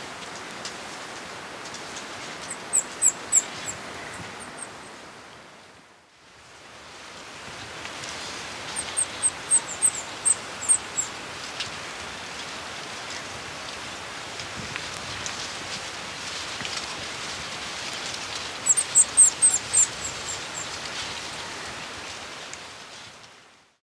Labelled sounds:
Masked Mountain Tanager (Tephrophilus wetmorei)
- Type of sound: call